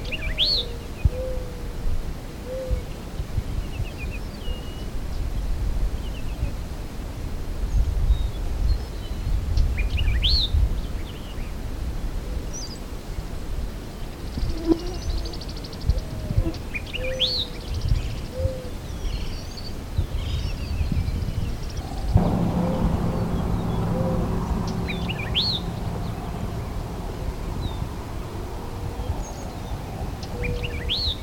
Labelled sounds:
White-eyed Vireo (Vireo griseus)
- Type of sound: song